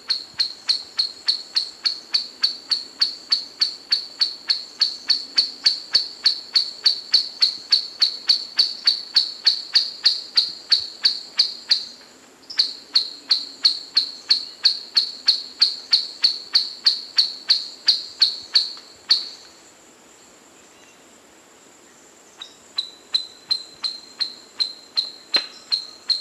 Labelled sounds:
Plain-winged Woodcreeper (Dendrocincla turdina)
- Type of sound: song